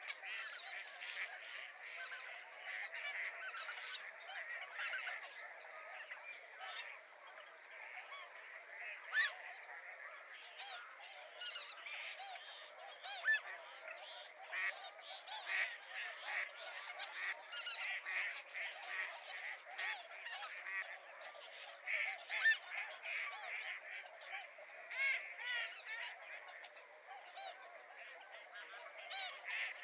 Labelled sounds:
Tundra Swan (Cygnus columbianus)
- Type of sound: call